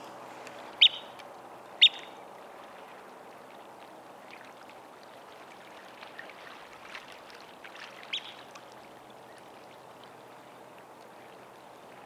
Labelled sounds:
Eurasian Oystercatcher (Haematopus ostralegus)
- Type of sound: call